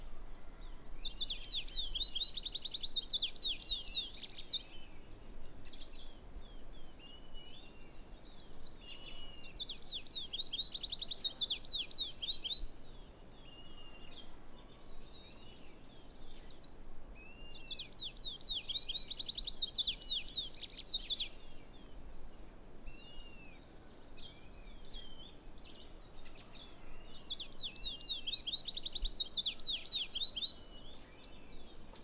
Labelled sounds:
Variable Seedeater (Sporophila corvina)
- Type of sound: song
- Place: Mindo, Pichincha, Ecuador
- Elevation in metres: 1200
- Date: 2011-04-23 06:05
- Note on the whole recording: typical strophes repeated on territory